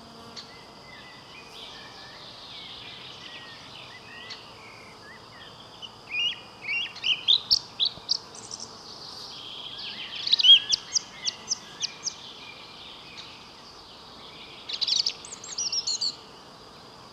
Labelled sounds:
Song Thrush (Turdus philomelos)
- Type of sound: song